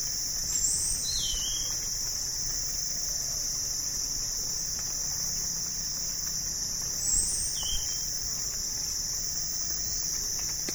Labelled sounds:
Red-and-black Thrush (Geokichla mendeni)